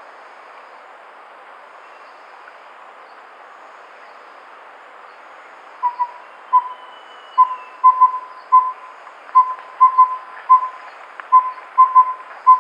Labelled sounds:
Collared Owlet (Taenioptynx brodiei)
- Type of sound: song